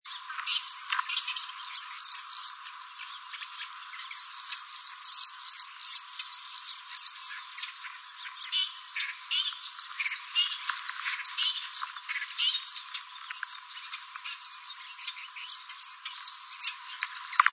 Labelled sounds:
Graceful Prinia (Prinia gracilis)
- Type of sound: song
- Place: Dead Sea Region, Be'er Sheva, South District, Israel
- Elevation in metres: -380
- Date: 2016-04-01 07:30